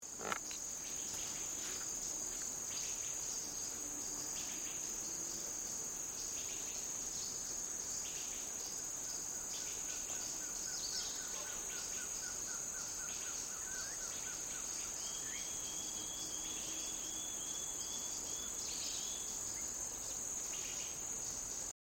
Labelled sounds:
Wood Thrush (Hylocichla mustelina)
- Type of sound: call
- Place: Lancetilla Botanical Garden access road, about 300 m from the highway., Honduras
- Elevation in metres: 30
- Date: 2014-03-14 08:00